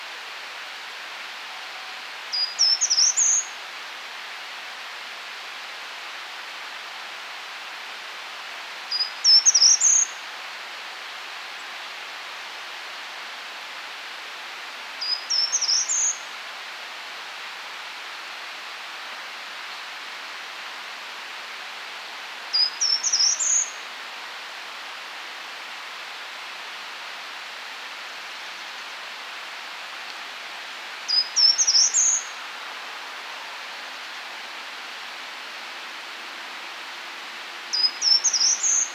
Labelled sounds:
Short-toed Treecreeper (Certhia brachydactyla)
- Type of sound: song
- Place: Gemeinde Schlins (near Schlins), Feldkirch, Vorarlberg, Austria
- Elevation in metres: 550
- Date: 2021-02-24 13:45